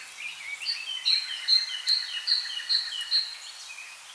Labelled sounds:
Great Tit (Parus major)
- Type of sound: song
- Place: Galez, Hautes-Pyrénées, Occitanie, France
- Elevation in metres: 480
- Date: 2021-05-12 09:30